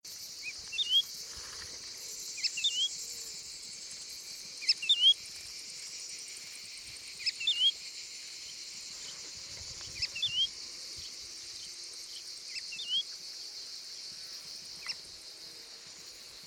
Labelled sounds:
Woodlark (Lullula arborea)
- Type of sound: call, flight call
- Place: Laroque-de-Fa, Aude, Occitanie, France
- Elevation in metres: 550
- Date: 2020-07-21 11:00